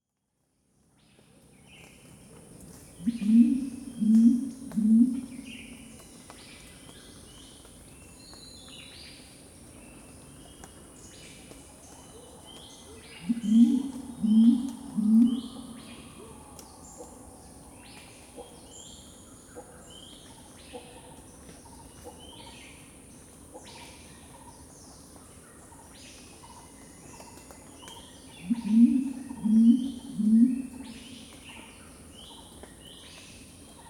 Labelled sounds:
Mountain Imperial Pigeon (Ducula badia)
- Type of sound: song
- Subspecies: griseicapilla
- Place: Kaeng Krachan National Park, KM 26-29, Phetchaburi, Thailand
- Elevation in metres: 900
- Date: 2017-12-12 08:30